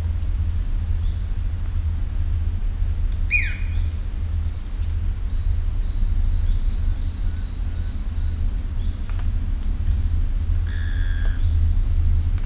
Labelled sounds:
Brownish Twistwing (Cnipodectes subbrunneus)
- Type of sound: song